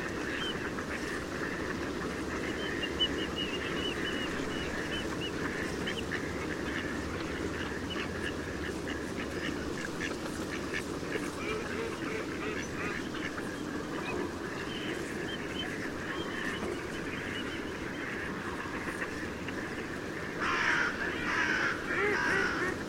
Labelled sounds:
Mallard (Anas platyrhynchos)
- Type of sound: call